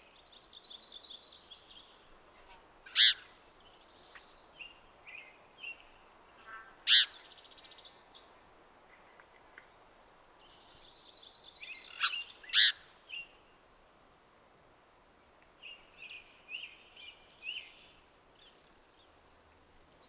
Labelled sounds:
White-throated Flycatcher (Empidonax albigularis)